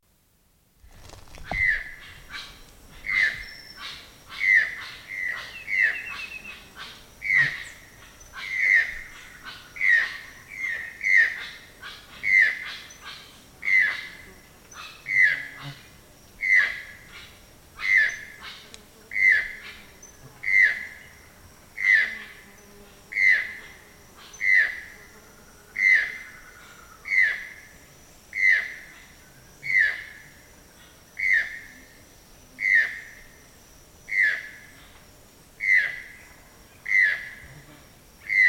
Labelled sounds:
Channel-billed Toucan (Ramphastos vitellinus)
- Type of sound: song
- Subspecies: culminatus
- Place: PNN Chiribiquete, Solano, Caquetá, Colombia
- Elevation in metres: 350
- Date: 2001-02-01